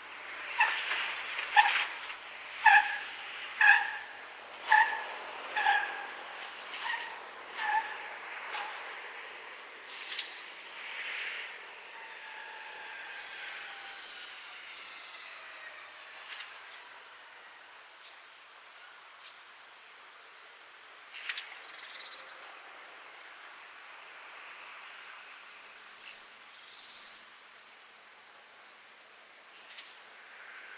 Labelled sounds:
Yellowhammer (Emberiza citrinella)
- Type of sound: song